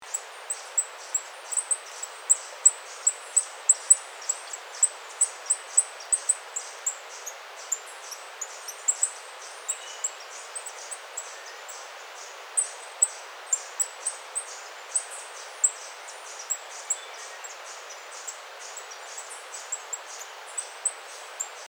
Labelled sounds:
Sooty-capped Bush Tanager (Chlorospingus pileatus)
- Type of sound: call
- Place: Sendero Los Quetzales, Chiriqui Province, Panama
- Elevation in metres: 2400
- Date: 2009-03-22 10:45